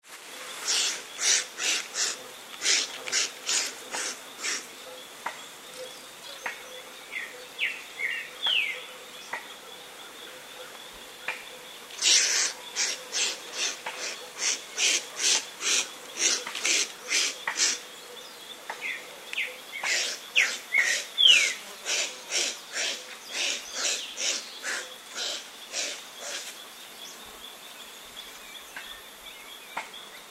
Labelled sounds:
Black Vulture (Coragyps atratus)
- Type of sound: non-vocal
- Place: PRN Barbas-Bremen // Circuito Turistico Sur Oriente, Pereira, Risaralda, Colombia
- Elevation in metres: 2000
- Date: 2019-02-12 12:00